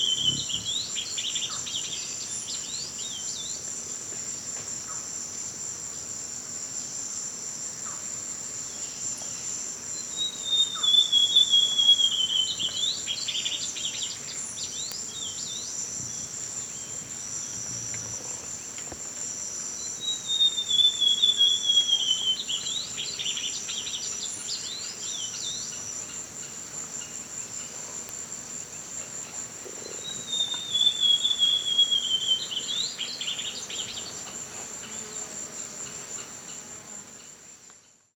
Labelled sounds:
Amazonian Grosbeak (Cyanoloxia rothschildii)
- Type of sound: song